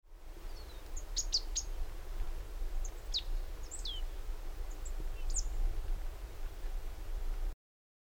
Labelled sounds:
Marsh Tit (Poecile palustris)
- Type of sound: call, flight call
- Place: Gmina Dzierzgowo, Mława County, Masovian Voivodeship, Poland
- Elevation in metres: 150
- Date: 2018-10-27 06:30